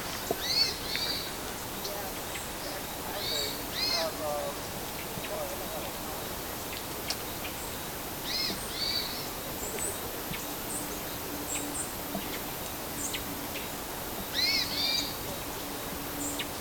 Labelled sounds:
Hermit Thrush (Catharus guttatus)
- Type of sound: call
- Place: Bailey Canyon Park, Sierra Madre, Los Angeles County, California, United States
- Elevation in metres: 360
- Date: 2018-11-22 11:13
- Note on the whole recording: Multiple thrushes recorded in an area of chaparral. Equipment: Sony PCM-M10 recorder and a Sennheiser MKE-400 microphone. Edits: trimmed and normalized to -3 dB. Human voices are also audible